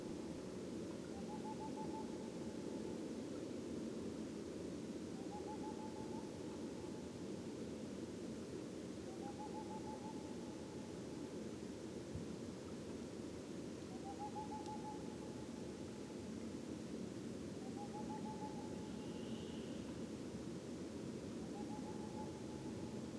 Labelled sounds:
Boreal Owl (Aegolius funereus)
- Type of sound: song
- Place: Kurmenes pagasts, Latvia
- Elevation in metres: 50
- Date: 2007-04-25 02:19